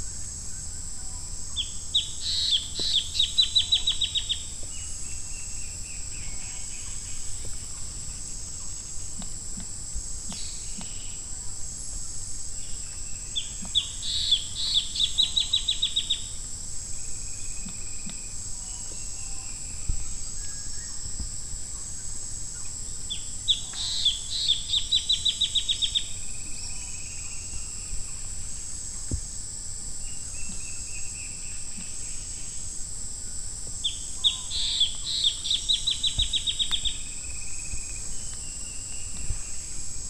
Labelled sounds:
Striated Antbird (Drymophila devillei)
- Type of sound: song